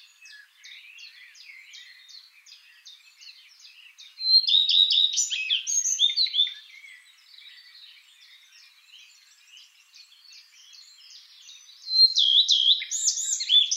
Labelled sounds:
Common Redstart (Phoenicurus phoenicurus)
- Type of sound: song